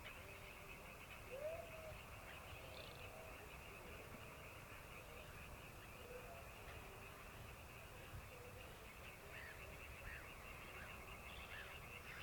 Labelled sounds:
Baillon's Crake (Zapornia pusilla)
- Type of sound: song